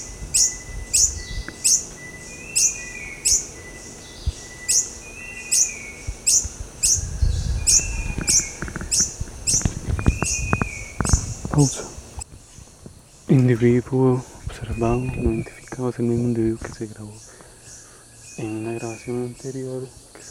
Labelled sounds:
Long-billed Hermit (Phaethornis longirostris)
- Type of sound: song